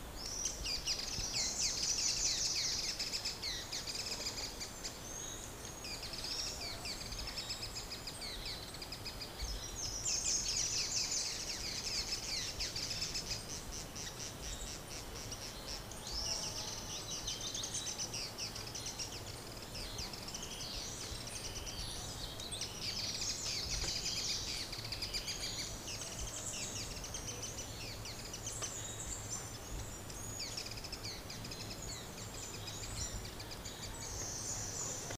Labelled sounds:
Spot-fronted Swift (Cypseloides cherriei)
- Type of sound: flight call